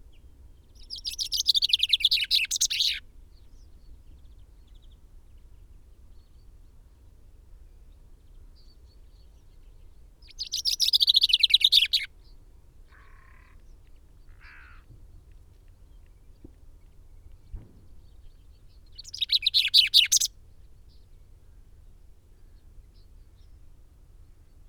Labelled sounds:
Common Chaffinch (Fringilla coelebs)
- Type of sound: song